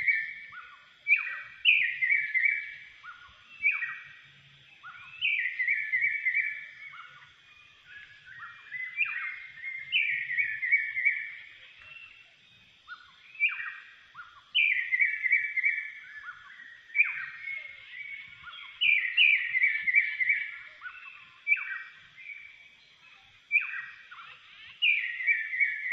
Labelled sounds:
Rüppell's Robin-Chat (Cossypha semirufa)